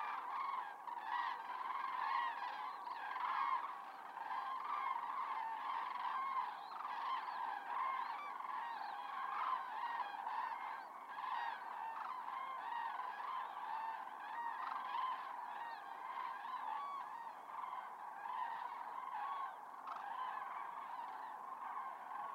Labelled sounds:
Common Crane (Grus grus)